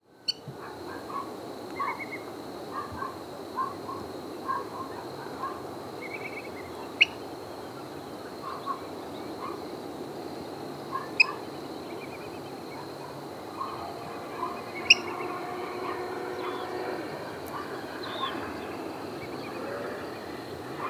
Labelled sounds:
Water Rail (Rallus aquaticus)
- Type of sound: call
- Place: Luz de Tavira, Tavira, Faro, Portugal
- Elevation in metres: 0
- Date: 2022-02-07 17:28